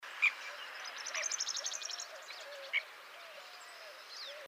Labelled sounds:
Ash-throated Flycatcher (Myiarchus cinerascens)
- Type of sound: flight call
- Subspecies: cinerascens
- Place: Portal, Arizona, United States
- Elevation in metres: 1400
- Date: 2015-04-27 07:48
- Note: brief calls in flight